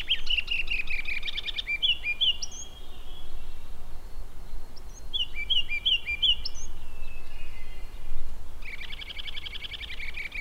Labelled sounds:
Ruby-crowned Kinglet (Corthylio calendula)